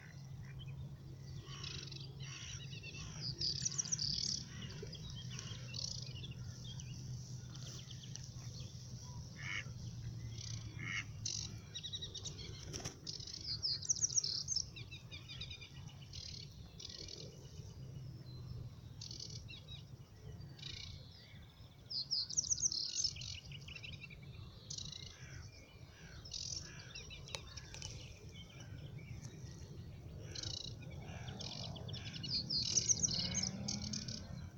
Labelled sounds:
Aquatic Warbler (Acrocephalus paludicola)
- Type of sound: song
- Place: Marais de Sionnet, Meinier, Genève, Switzerland
- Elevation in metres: 420
- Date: 2022-04-19 08:00